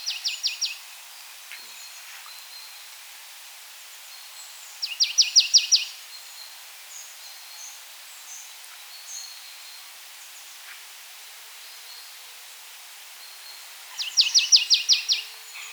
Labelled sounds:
Marsh Tit (Poecile palustris)